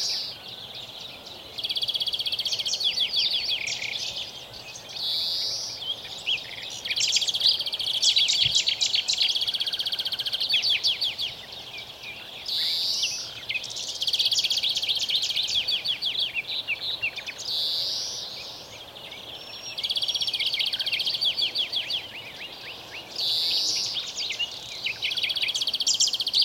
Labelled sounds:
European Greenfinch (Chloris chloris)